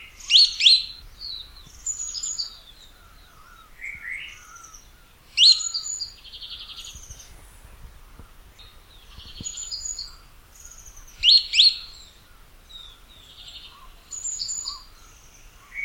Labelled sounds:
Grey-headed Parakeet (Psittacula finschii)
- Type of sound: call, song
- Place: Khonoma Village, Nagaland, India
- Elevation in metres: 1700
- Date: 2015-01-06 07:30
- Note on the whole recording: Flock of 5